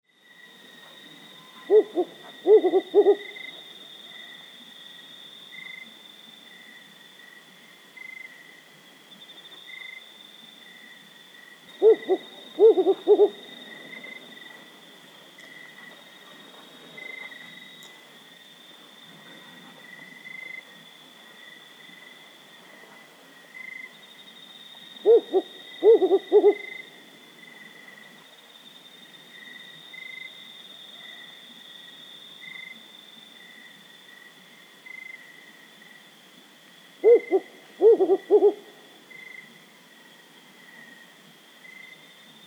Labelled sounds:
African Wood Owl (Strix woodfordii)
- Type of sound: song
- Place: Rubanda, Kabale, Western Region, Uganda
- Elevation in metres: 2400
- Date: 2015-02-25 20:23
- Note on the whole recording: Same individual as in XC235903 from another tree farther away. Habitat: garden, fields, primary montane forest, plantation